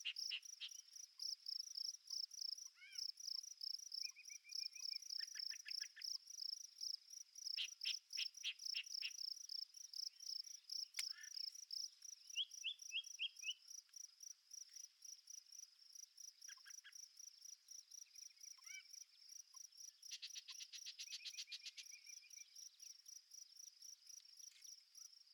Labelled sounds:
Yellow-breasted Chat (Icteria virens)
- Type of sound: song